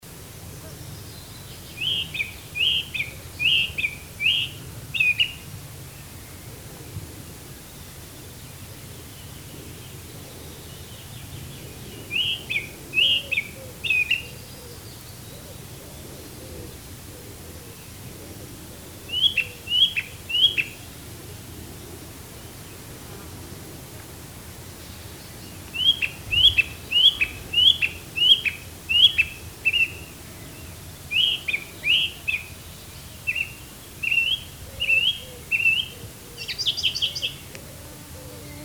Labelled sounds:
Song Thrush (Turdus philomelos)
- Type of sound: song
- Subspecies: philomelos
- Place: Hallands Väderö, Sweden
- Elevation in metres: 5
- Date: 2018-05-17 12:25